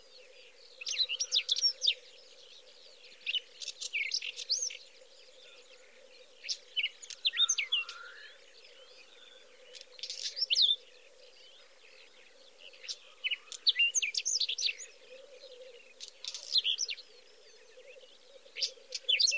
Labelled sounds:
Whinchat (Saxicola rubetra)
- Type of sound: song